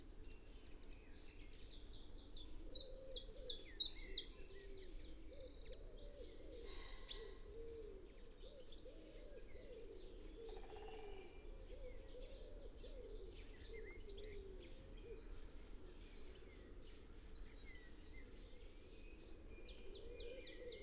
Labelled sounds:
Common Chiffchaff (Phylloscopus collybita)
- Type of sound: song
- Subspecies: collybita
- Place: Ryedale District, (near West Lutton), North Yorkshire, England, United Kingdom
- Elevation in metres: 100
- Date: 2019-04-13 06:40